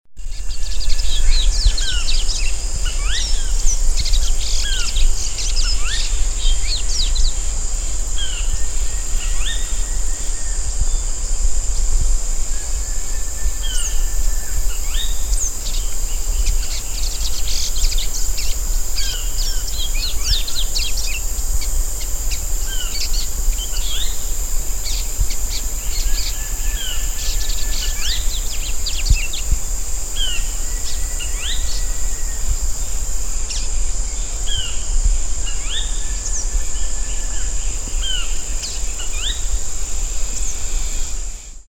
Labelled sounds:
Double-collared Seedeater (Sporophila caerulescens)
- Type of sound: song?
- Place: Limonchayoc, Cusco, Peru
- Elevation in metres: 600
- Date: 2009-10-04 08:05